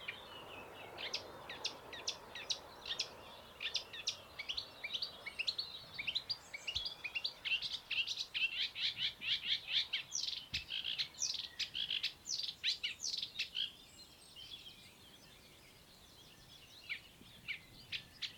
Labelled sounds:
Marsh Warbler (Acrocephalus palustris)
- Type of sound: song